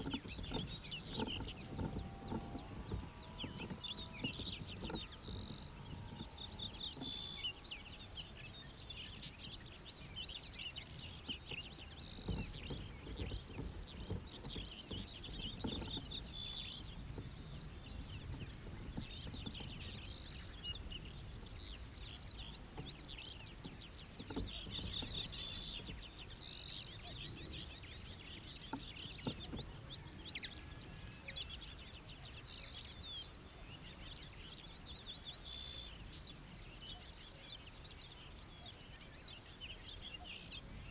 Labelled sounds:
Ortolan Bunting (Emberiza hortulana)
- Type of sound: song